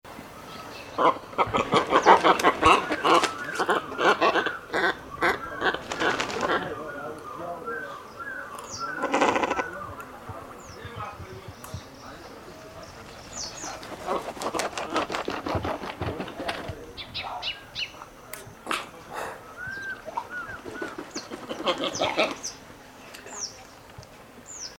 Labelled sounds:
White-breasted Cormorant (Phalacrocorax lucidus)
- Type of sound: call
- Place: Amora Gedel Park, Awassa, Ethiopia
- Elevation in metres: 1700
- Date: 2015-12-23
- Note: calls from a colony